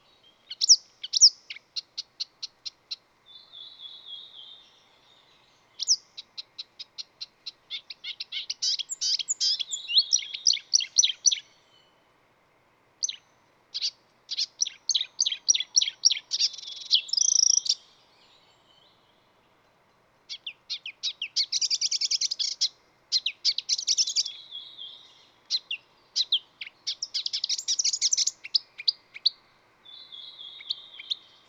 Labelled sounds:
Marsh Warbler (Acrocephalus palustris)
- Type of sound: song